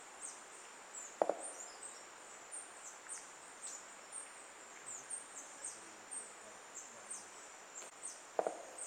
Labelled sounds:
Pale-billed Woodpecker (Campephilus guatemalensis)
- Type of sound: drumming
- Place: Puntarenas Province, Costa Rica
- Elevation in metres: 70
- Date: 2018-12-02 10:00
- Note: 15 sec removed between drumming. ME66 + H5N